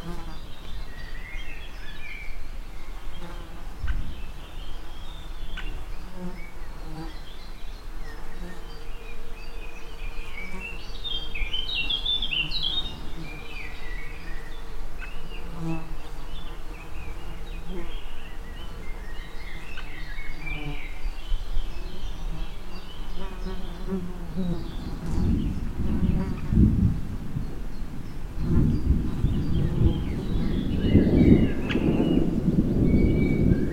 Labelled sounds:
White-backed Woodpecker (Dendrocopos leucotos)
- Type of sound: call